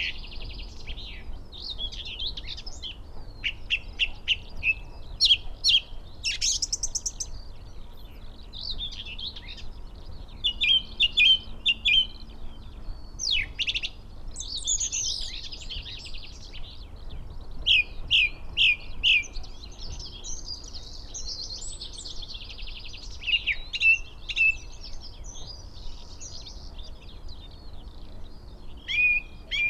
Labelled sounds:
Song Thrush (Turdus philomelos)
- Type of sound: song